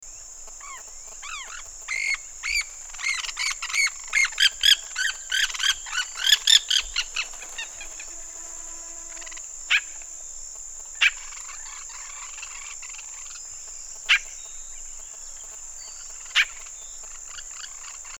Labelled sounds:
White Woodpecker (Melanerpes candidus)
- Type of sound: chamado
- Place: Fazenda Nazareth Eco, Jose de Freitas-PI, Piauí, Brazil
- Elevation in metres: 125
- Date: 2014-07-13 17:30
- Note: remarks:Interferência / 7 indivíduos de Melanerpes; habitat:Cerrado; recorder:Sony PCM-M10; microphone:Sennheiser ME-066; weather:Ensolarado